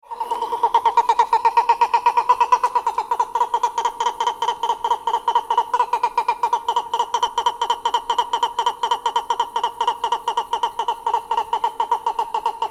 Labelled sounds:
Great Blue Turaco (Corythaeola cristata)
- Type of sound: call
- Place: Kibale National Park, Western Region, Uganda
- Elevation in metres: 1300
- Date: 2018-07-25 19:10
- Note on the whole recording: calls from one of four birds moving high in roadside second growth